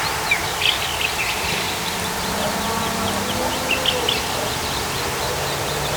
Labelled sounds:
Japanese Quail (Coturnix japonica)
- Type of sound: flight call, nocturnal flight call
- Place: Kabansky District, Buryatiya Republits, Russian Federation
- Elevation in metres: 460
- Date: 2019-06-22 05:00